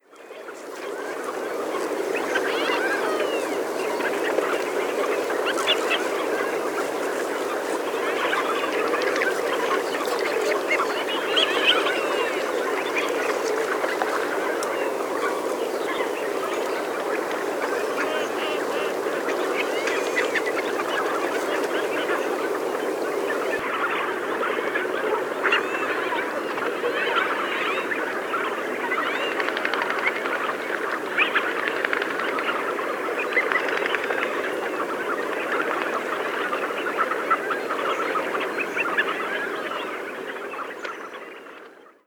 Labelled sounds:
Common Pochard (Aythya ferina)
- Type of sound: call
- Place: Laghetto del Frassino, Verona, Veneto, Italy
- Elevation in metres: 70
- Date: 2012-03-11 09:00
- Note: wintering birds